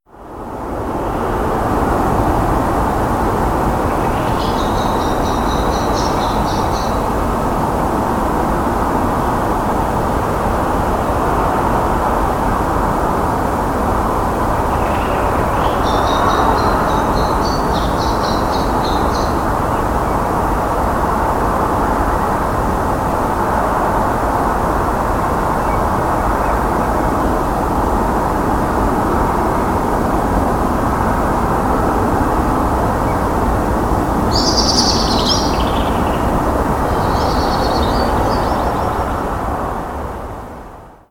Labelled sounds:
Common Blackbird (Turdus merula)
- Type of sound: alarm call
- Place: Helsinki, Uusimaa, Finland
- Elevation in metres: 10
- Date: 2023-04-07 04:40